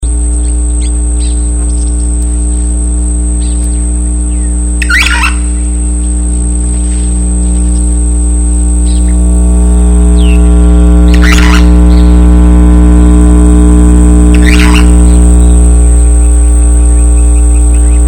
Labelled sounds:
Northern Screamer (Chauna chavaria)
- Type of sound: song
- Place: Barrancabermeja, Santander Department, Colombia
- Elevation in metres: 70
- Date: 2014-01-30 06:30